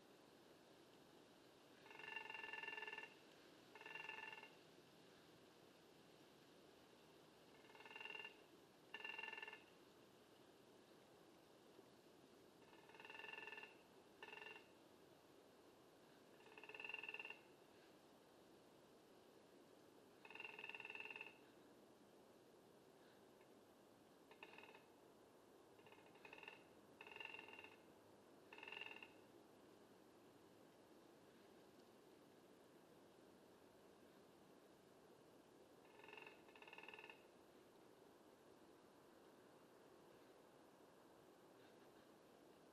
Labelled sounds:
Arizona Woodpecker (Leuconotopicus arizonae)
- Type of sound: drumming